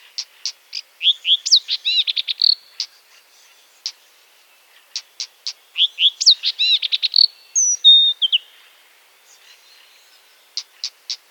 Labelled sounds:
Blyth's Reed Warbler (Acrocephalus dumetorum)
- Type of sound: song